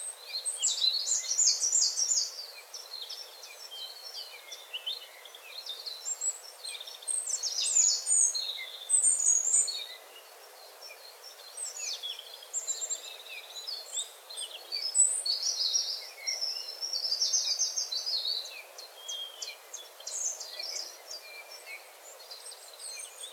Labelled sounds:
European Robin (Erithacus rubecula)